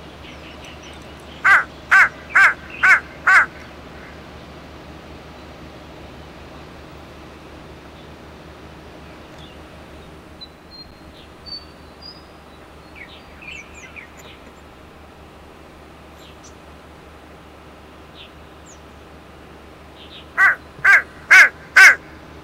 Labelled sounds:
Large-billed Crow (Corvus macrorhynchos)
- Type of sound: call